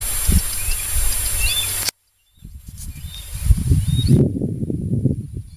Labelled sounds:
Harris's Hawk (Parabuteo unicinctus)
- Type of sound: call
- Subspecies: unicinctus
- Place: Wetland El Yali, Las Salinas Quinta Region, Chile
- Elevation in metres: 20
- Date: 2007-04-19 12:30